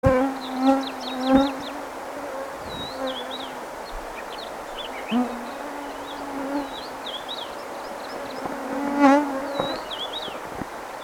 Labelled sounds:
Common Rosefinch (Carpodacus erythrinus)
- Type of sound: song
- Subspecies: grebnitskii
- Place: Momskiy Natsional'nyy Ulus, Sakha Republic, Russian Federation
- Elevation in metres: 460
- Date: 2021-06-11 20:30